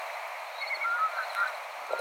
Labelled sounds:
Hudsonian Whimbrel (Numenius hudsonicus)
- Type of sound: call
- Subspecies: hudsonicus
- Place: Laudholm Beach, Wells, United States
- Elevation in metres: 0
- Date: 2019-08-31 07:00